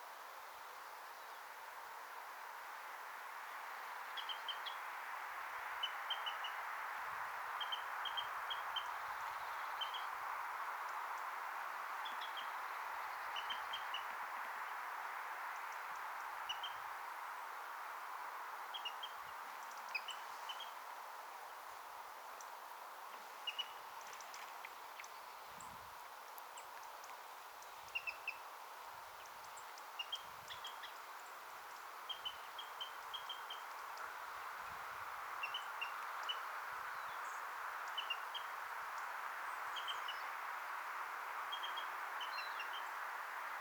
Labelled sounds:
Water Rail (Rallus aquaticus)
- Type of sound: call